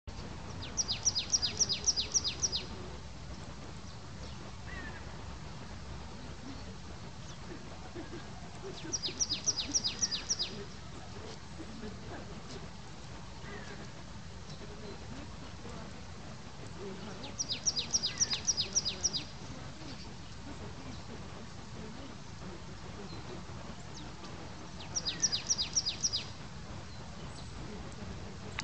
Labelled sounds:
Marsh Tit (Poecile palustris)
- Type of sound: song
- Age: adult
- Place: Kholm, Kholmsky District, Novgorodskaya oblast', Russian Federation
- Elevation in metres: 60
- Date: 2021-04-03 11:12